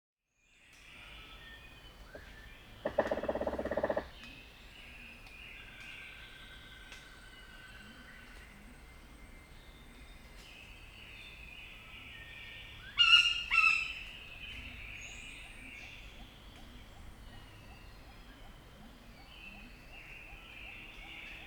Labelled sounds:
Greater Yellownape (Chrysophlegma flavinucha)
- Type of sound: call, drumming
- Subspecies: wrayi
- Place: Fraser's Hill, Pahang, Malaysia
- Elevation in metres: 1200
- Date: 2019-09-12 08:30